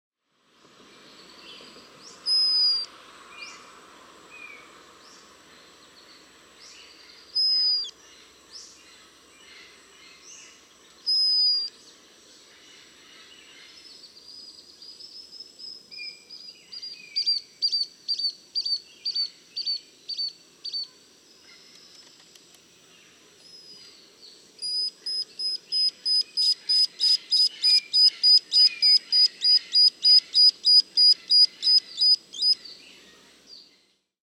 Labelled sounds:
Pied Puffbird (Notharchus tectus)
- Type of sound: call
- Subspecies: subtectus
- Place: Achiote road, Panama
- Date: 2015-03-07 06:00